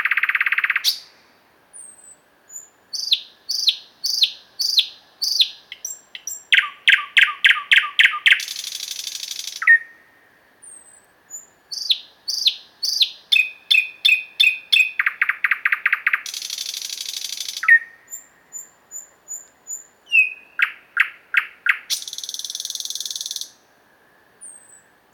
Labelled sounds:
Thrush Nightingale (Luscinia luscinia)
- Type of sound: song